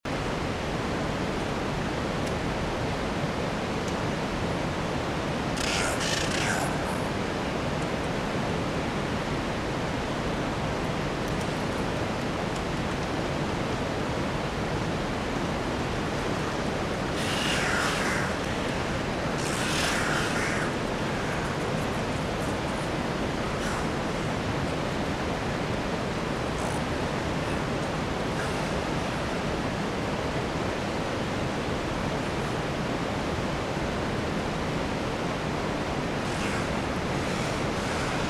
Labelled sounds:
Oilbird (Steatornis caripensis)
- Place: PNN Cueva de los Guácharos, Colombia
- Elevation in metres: 1810
- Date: 2001-01-11